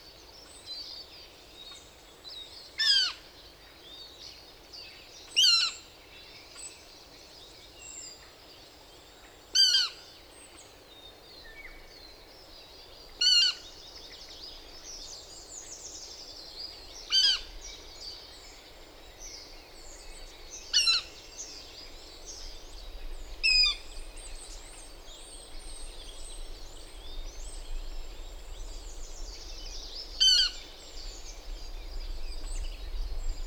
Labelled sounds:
Water Rail (Rallus aquaticus)
- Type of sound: call